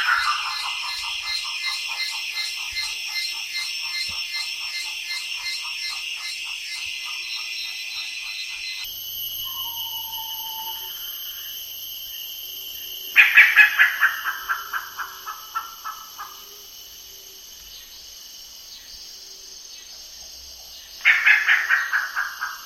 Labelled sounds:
Malayan Peacock-Pheasant (Polyplectron malacense)
- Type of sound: song